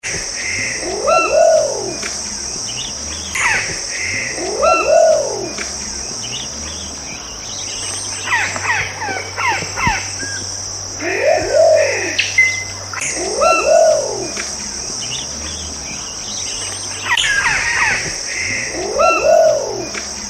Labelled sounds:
Green Imperial Pigeon (Ducula aenea)
- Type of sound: song
- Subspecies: paulina
- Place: Dumoga Bone National Park, Sulawesi, Indonesia
- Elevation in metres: 1300
- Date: 1989-07-20 07:00